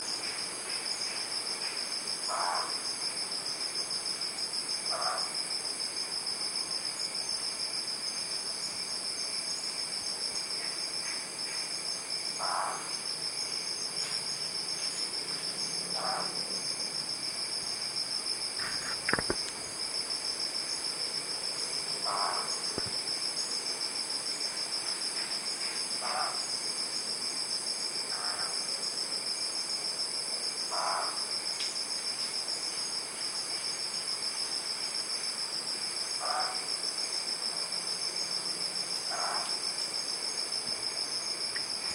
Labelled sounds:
Moluccan Scops Owl (Otus magicus)
- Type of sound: call
- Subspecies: albiventris
- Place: Lewoleba, Lembata, Nusa Tenggara, Indonesia
- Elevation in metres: 5
- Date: 2009-11-30 06:00